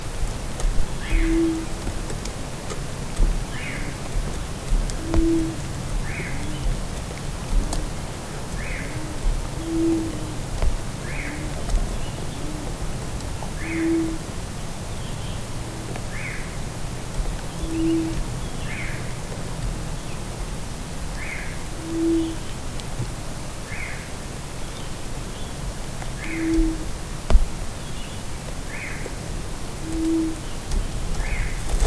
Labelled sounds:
White-throated Quail-Dove (Zentrygon frenata)
- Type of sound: song
- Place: Apa-Apa, La Paz, BO, Bolivia
- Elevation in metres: 2400
- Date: 2005-03-12 17:15
- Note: Habitat: Cloudforest. Weather: Clear. Perch height: ?m. Distance to observer: 20m. Id-ed by: Voice. Sex of main vocalizer: ?. Number vocalizing: 1